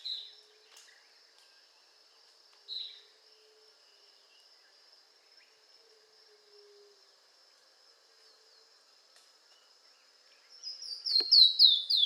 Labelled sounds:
Canyon Wren (Catherpes mexicanus)